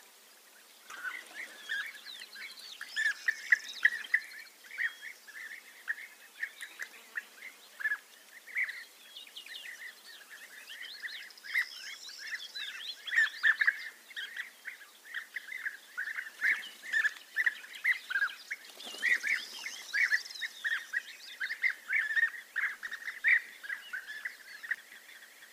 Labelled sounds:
European Bee-eater (Merops apiaster)